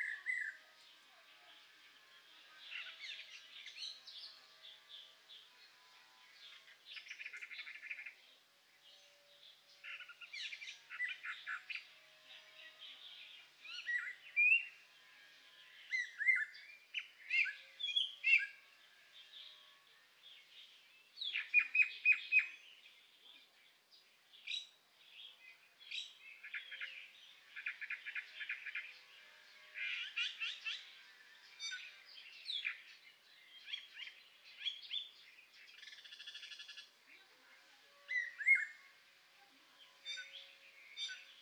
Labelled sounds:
Chinese Blackbird (Turdus mandarinus)
- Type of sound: song